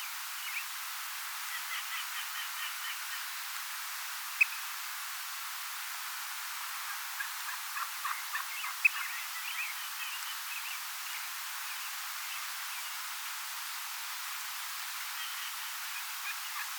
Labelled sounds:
Ash-throated Flycatcher (Myiarchus cinerascens)
- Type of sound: call
- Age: adult
- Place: Sorosis Park, The Dalles, Wasco County, Oregon, United States
- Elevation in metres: 190
- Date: 2020-06-11 16:24